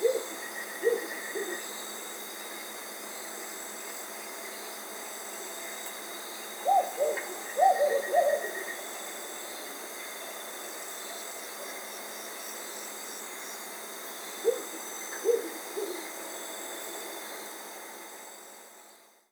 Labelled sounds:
African Wood Owl (Strix woodfordii)